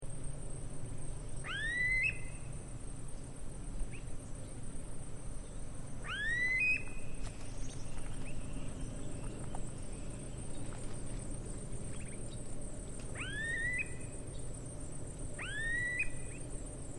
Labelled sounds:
Smooth-billed Ani (Crotophaga ani)
- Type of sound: song
- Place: Yacumama, San Martin, Peru
- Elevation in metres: 800
- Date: 2011-05-19 15:07
- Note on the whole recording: perched on a snag in the grassy area